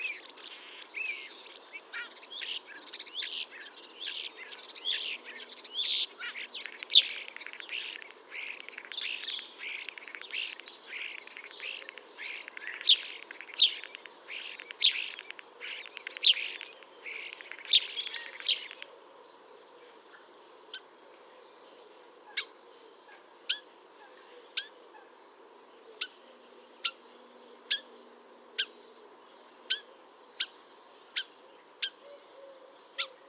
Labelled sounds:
Common Starling (Sturnus vulgaris)
- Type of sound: song